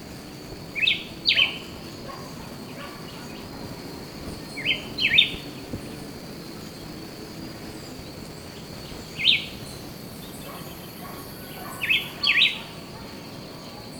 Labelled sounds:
Black-whiskered Vireo (Vireo altiloquus)
- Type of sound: song